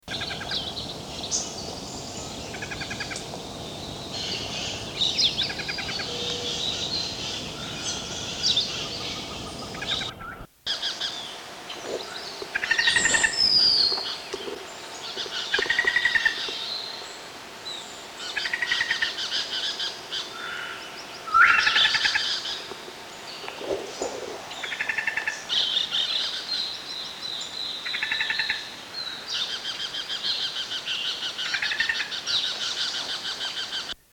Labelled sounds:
Henna-hooded Foliage-gleaner (Clibanornis erythrocephalus)
- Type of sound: song
- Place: near Sozoranga, Loja, Ecuador
- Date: 1991-02-04
- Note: Previously published on AVoCet as AV10208. Certainty: 100%. ID determined by: not specifically indicated; recordist normally sees birds recorded and indicates if any question; matches XC cuts. GPS: Google Earth. could be calls